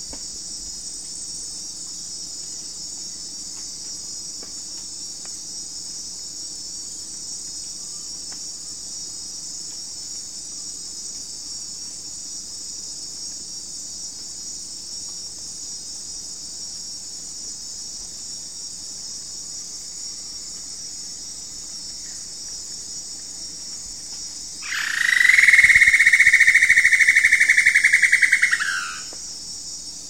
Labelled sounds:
Cinnamon-throated Woodcreeper (Dendrexetastes rufigula)
- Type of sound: song